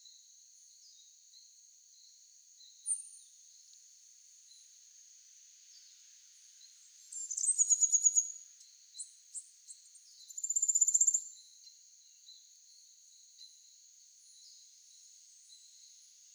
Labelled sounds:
Slate-colored Seedeater (Sporophila schistacea)